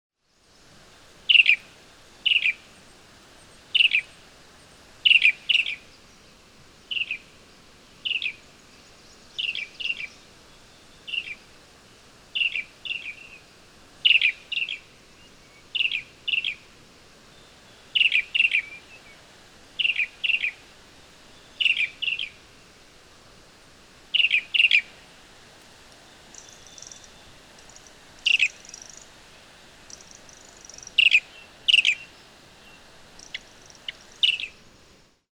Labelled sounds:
Black-and-yellow Grosbeak (Mycerobas icterioides)
- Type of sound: call
- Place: Lokat Bangus (Little Bangus Valley), Jammu and Kashmir, India
- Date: 2019-06-27 15:38